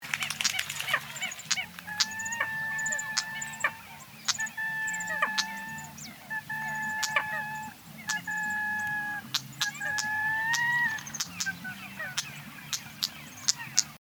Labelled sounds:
Great Grebe (Podiceps major)
- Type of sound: call
- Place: Lago Pellegrini, General Roca, Río Negro, Argentina
- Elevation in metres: 280
- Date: 2019-01-12 12:30
- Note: Bird was about 50ft away on in marsh